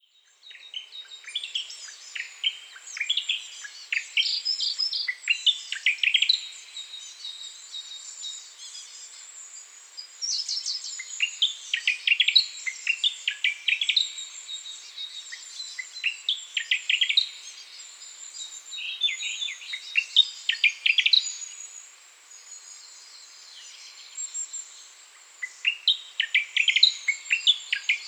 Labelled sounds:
Gray's Grasshopper Warbler (Helopsaltes fasciolatus)
- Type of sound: song
- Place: Bol'shaya Rechka, Irkutsky District, Irkutskaya oblast', Russian Federation
- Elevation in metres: 460
- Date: 2019-06-18 11:00